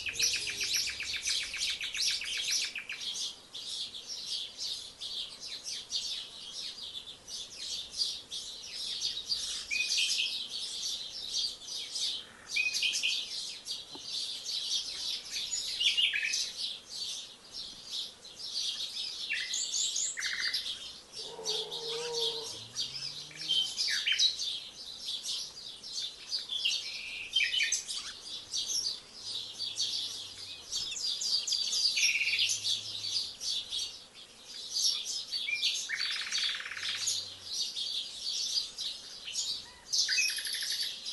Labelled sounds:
House Sparrow (Passer domesticus)